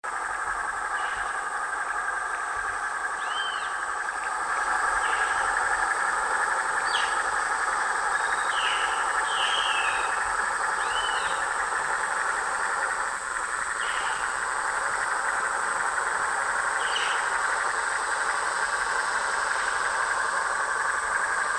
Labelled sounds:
Greater Ani (Crotophaga major)
- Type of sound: call
- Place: Yarina Lodge, Rio Napo, Orellana, Ecuador
- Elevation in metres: 320
- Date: 2017-01-17 14:30
- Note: Flock in dense bushes beside small river